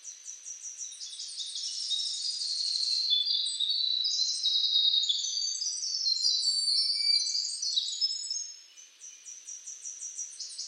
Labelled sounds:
Winter Wren (Troglodytes hiemalis)
- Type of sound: song